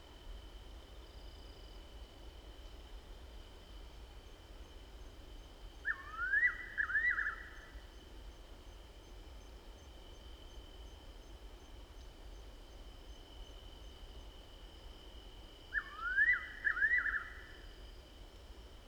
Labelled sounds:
Fiery-necked Nightjar (Caprimulgus pectoralis)
- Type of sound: song